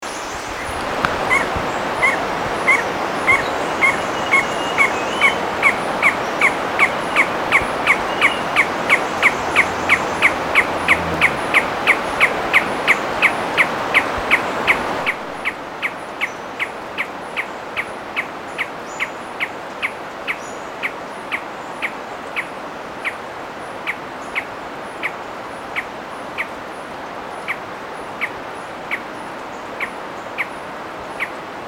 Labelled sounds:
Rufous-vented Tapaculo (Scytalopus femoralis)
- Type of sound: song
- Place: El Incienso, Peru
- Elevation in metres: 2100
- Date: 2016-10-05 11:00